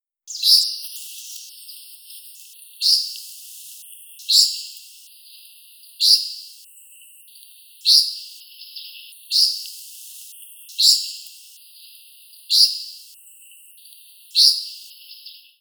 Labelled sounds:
Grey-headed Bulbul (Brachypodius priocephalus)
- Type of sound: call
- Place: Kuttampuzha, Ernakulam, Kerala, India
- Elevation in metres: 50
- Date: 2020-02-16 17:00